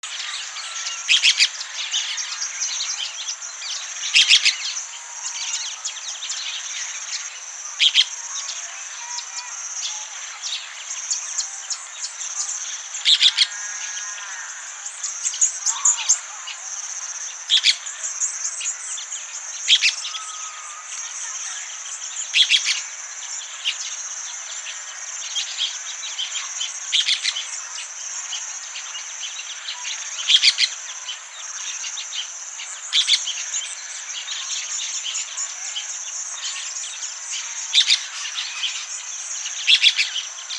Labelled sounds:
Yellow-billed Shrike (Corvinella corvina)
- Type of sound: call
- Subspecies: corvina
- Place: Sikasso, Sikasso, Sikasso Region, Mali
- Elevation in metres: 340
- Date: 2015-10-06 18:06
- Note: Urban fringe, not far from a water feeder canal to some farm fields. Juvenile bird